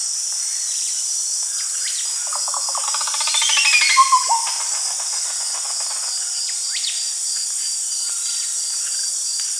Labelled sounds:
Crested Oropendola (Psarocolius decumanus)
- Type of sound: song
- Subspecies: decumanus
- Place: Sani Lodge, Sucumbíos, Ecuador
- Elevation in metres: 240
- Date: 2019-05-24 16:00